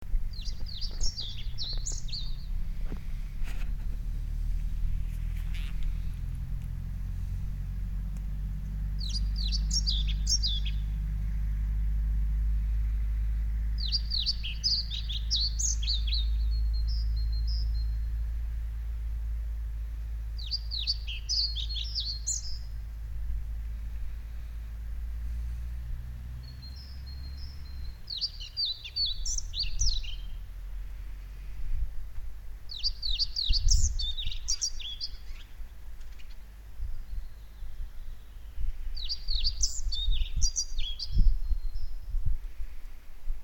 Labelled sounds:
European Pied Flycatcher (Ficedula hypoleuca)
- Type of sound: song
- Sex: male
- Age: adult
- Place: Inari, Northern Lapland, Lapland, Finland
- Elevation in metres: 160
- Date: 2019-05-31 12:30
- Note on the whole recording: Bird in a clear Pine forest with Betula pubescens